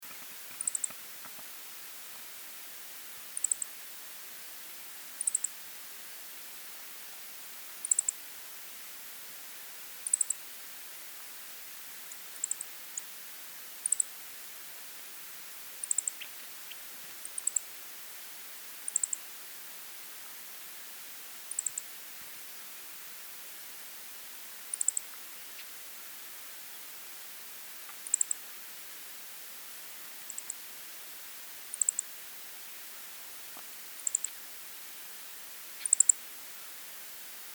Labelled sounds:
Meadow Bunting (Emberiza cioides)
- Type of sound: call
- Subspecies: cioides
- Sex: male
- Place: Khustain Nuruu National Park, Argalant, Töv, Mongolia
- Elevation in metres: 1600
- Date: 2017-06-04 18:41
- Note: Quiet calls, perhaps near a nest